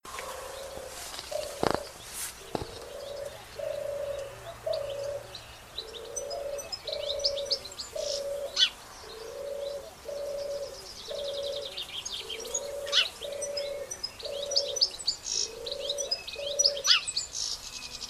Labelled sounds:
European Turtle Dove (Streptopelia turtur)
- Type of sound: song
- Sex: male
- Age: adult
- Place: Pléhédel, Côtes-d'Armor, Bretagne, France
- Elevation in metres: 90
- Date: 2020-06-20 12:30